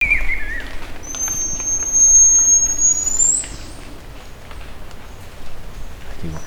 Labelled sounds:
Black-chested Fruiteater (Pipreola lubomirskii)
- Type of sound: song
- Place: Reserva Natural Los Ariscos, Pitalito, Huila, Colombia
- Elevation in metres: 1900
- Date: 2019-06-16 10:02